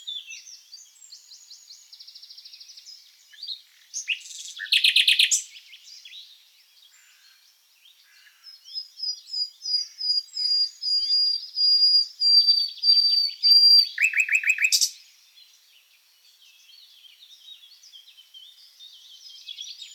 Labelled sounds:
Common Nightingale (Luscinia megarhynchos)
- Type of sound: song